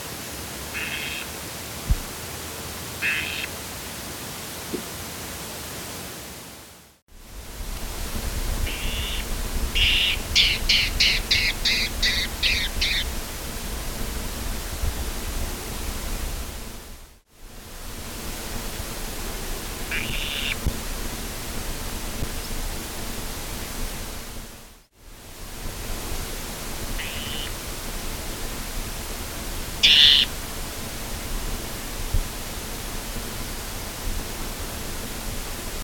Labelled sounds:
Steinbach's Canastero (Pseudasthenes steinbachi)
- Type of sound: call